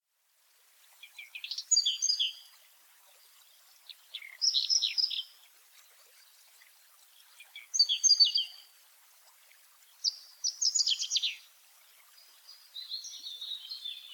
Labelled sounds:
Whinchat (Saxicola rubetra)
- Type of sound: song
- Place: Neuheim ZG, Switzerland
- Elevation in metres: 700
- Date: 2010-05-12 07:00
- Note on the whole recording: male, adult, singing from various perches